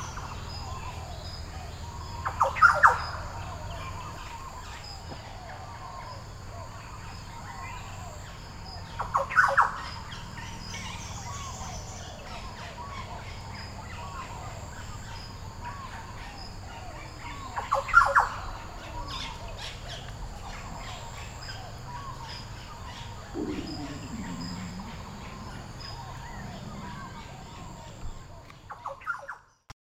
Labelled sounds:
Green Oriole (Oriolus flavocinctus)
- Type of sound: song